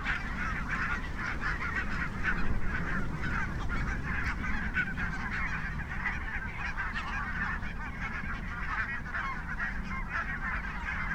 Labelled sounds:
Barnacle Goose (Branta leucopsis)